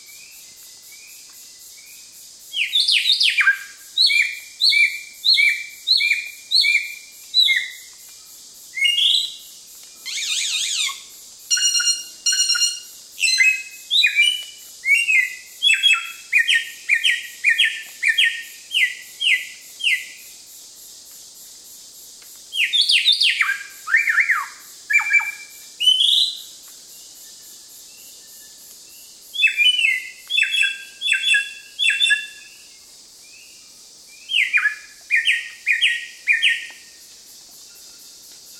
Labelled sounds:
Bare-throated Whistler (Pachycephala nudigula)
- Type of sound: song